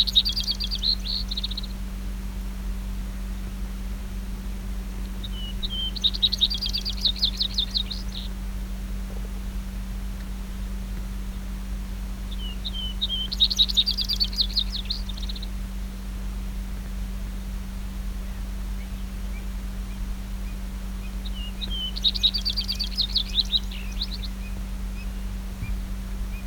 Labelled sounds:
Vesper Sparrow (Pooecetes gramineus)
- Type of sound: song